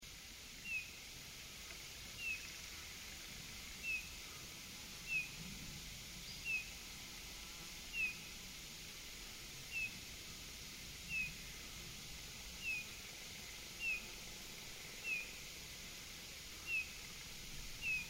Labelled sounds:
Eurasian Bullfinch (Pyrrhula pyrrhula)
- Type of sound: call
- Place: Longchaumois, Jura, Franche-Comté, France
- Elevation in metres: 900
- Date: 2015-08-13 07:30